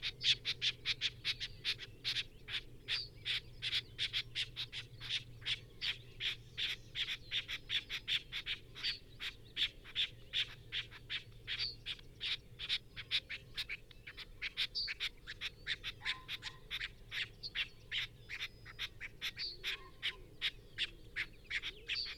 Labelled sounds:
Red-legged Partridge (Alectoris rufa)
- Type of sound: call